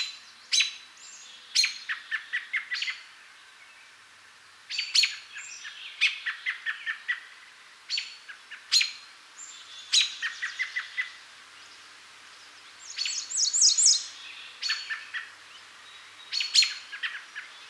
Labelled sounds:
American Robin (Turdus migratorius)